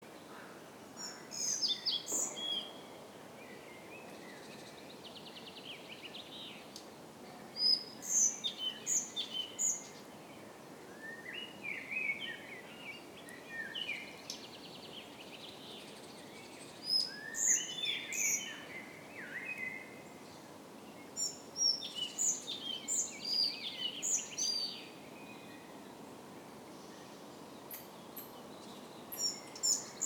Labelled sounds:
Collared Flycatcher (Ficedula albicollis)
- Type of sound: call, song
- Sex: male
- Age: adult
- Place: Stockholm, Stockholm Municipality, Stockholms län, Sweden
- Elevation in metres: 40
- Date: 2022-05-23 13:30